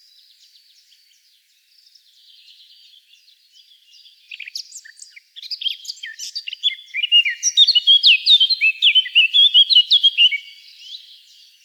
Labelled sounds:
Eurasian Blackcap (Sylvia atricapilla)
- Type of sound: song